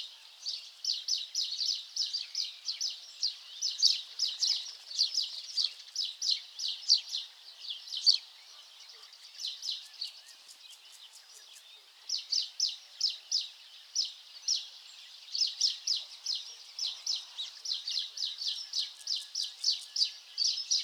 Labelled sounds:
Spanish Sparrow (Passer hispaniolensis)